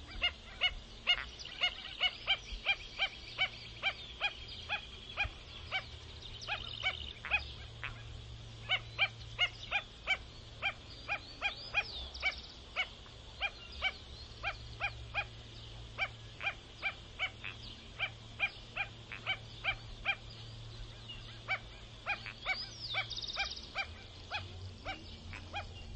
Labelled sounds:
Black-necked Stilt (Himantopus mexicanus)
- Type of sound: call